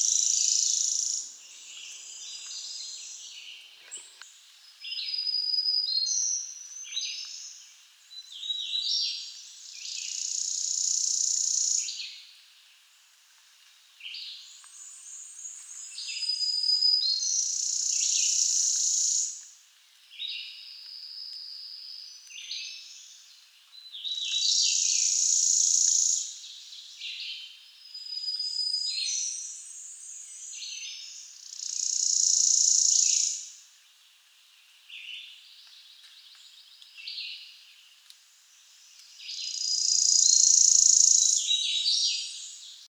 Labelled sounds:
Worm-eating Warbler (Helmitheros vermivorum)
- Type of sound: song